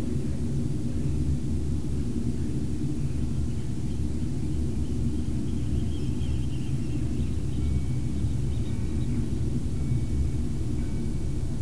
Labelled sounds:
Eurasian Oystercatcher (Haematopus ostralegus)
- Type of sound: flight call